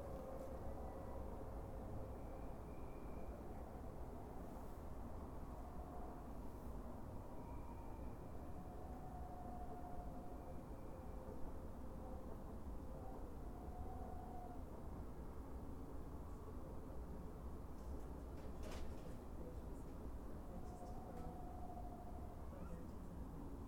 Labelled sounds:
Tawny Owl (Strix aluco)